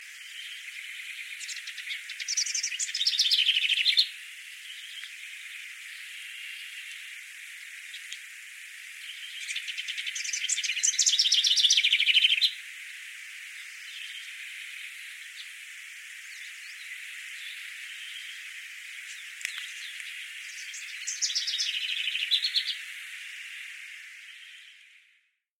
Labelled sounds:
House Wren (Troglodytes aedon)
- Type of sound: song
- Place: Norfolk County, Ontario, Canada
- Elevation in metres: 170